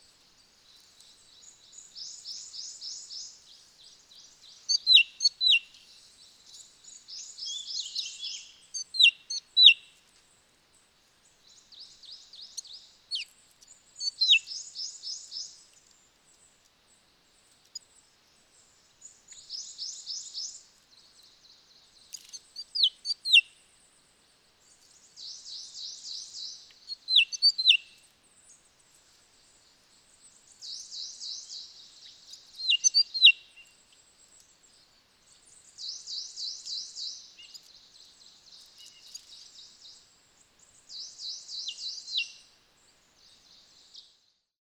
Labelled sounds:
Rufous-naped Tit (Periparus rufonuchalis)
- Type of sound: call